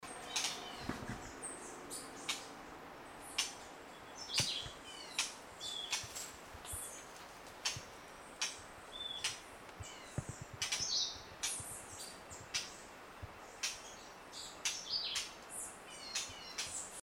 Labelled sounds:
Lineated Foliage-gleaner (Syndactyla subalaris)
- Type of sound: call
- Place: Verrugosa Trail, Fortuna (Atlantic Slope), Panama
- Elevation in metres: 1050
- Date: 2011-02-19